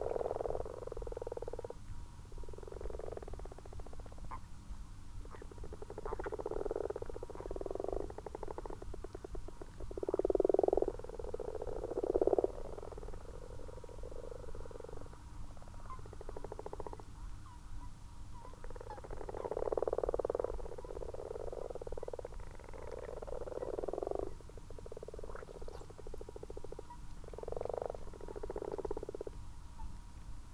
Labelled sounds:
Common Frog (Rana temporaria)
- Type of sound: advertisement call